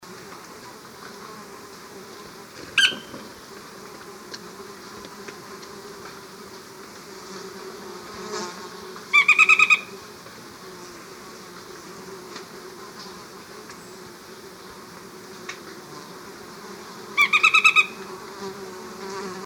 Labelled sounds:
Narino Tapaculo (Scytalopus vicinior)
- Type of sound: calls
- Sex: female
- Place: Pichincha: Maquipucuna, Ecuador
- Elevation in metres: 1775
- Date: 1993-03-31 12:50